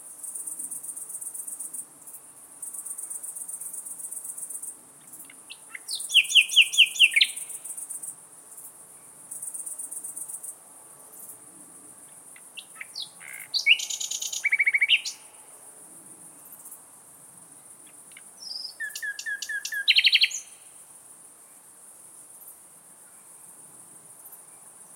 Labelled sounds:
Common Nightingale (Luscinia megarhynchos)
- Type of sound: song